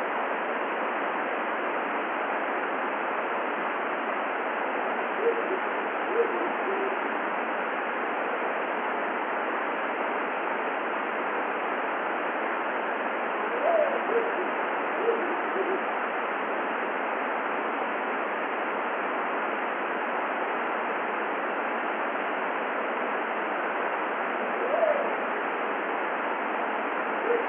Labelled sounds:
African Wood Owl (Strix woodfordii)
- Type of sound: call